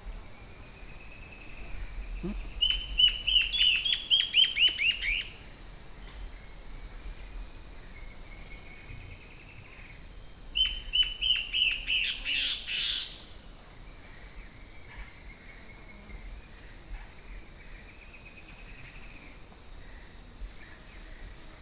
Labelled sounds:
Peruvian Warbling Antbird (Hypocnemis peruviana)
- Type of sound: song